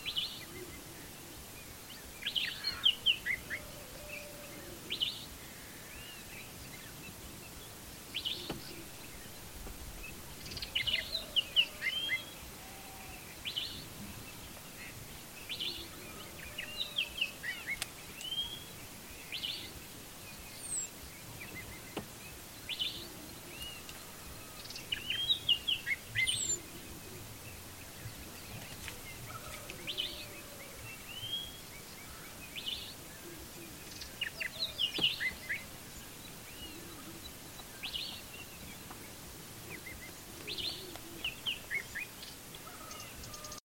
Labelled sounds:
Chestnut-vented Warbler (Curruca subcoerulea)
- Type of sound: song